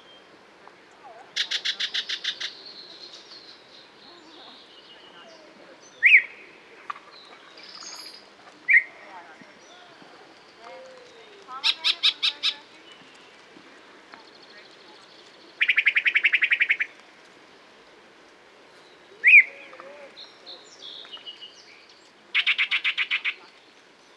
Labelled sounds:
Yellow-breasted Chat (Icteria virens)
- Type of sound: song